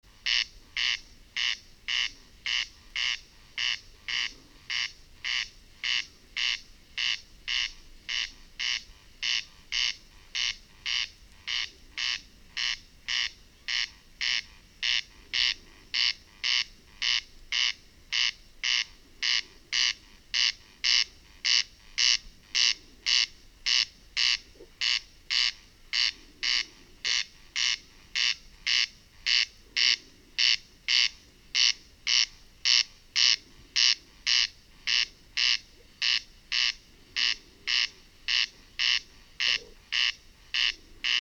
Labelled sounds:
Corn Crake (Crex crex)
- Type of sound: song
- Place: Uppsala, Uppsala län, Sweden
- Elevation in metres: 40
- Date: 2017-07-25 00:15